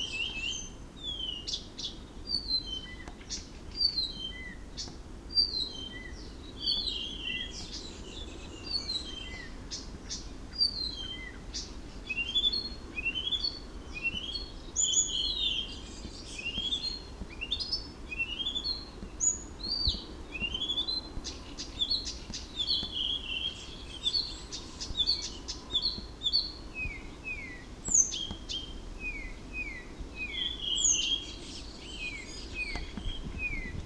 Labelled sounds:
Blyth's Reed Warbler (Acrocephalus dumetorum)
- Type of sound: song